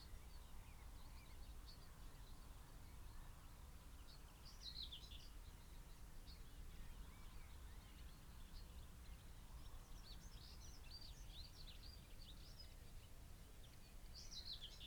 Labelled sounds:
Common Whitethroat (Curruca communis)
- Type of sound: song